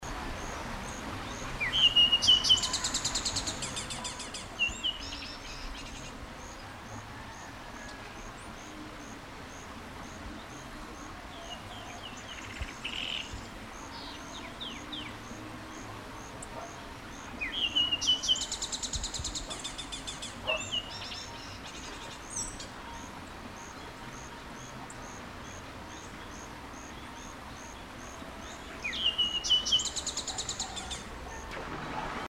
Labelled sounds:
Black-and-white Seedeater (Sporophila luctuosa)
- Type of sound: Song
- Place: Salento (alrededores), Quindio, Colombia
- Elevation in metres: 2000
- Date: 1998-09-14 11:12